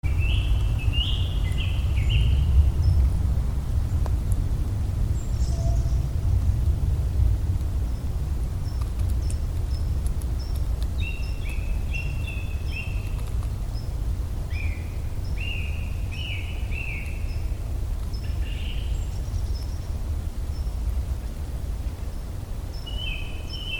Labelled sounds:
Song Thrush (Turdus philomelos)
- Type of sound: song
- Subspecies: philomelos
- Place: Challex, Ain, France
- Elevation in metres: 440
- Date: 2008-02-21